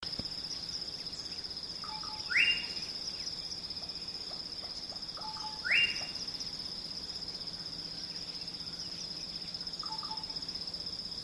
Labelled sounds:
Slate-colored Boubou (Laniarius funebris)
- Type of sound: duet, song
- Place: Buffalo Springs and Samburu Reserves, Isiolo, Kenya
- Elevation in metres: 850
- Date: 2015-04-04 07:00